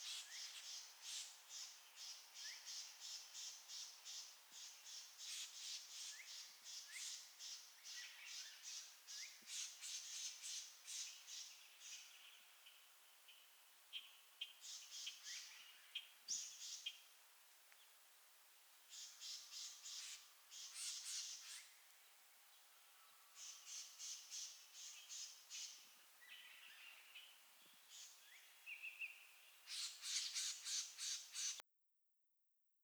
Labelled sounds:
Gilbert's Honeyeater (Melithreptus chloropsis)